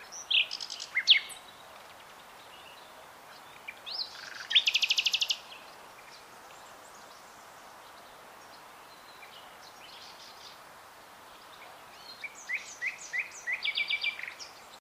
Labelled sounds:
Common Nightingale (Luscinia megarhynchos)
- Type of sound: song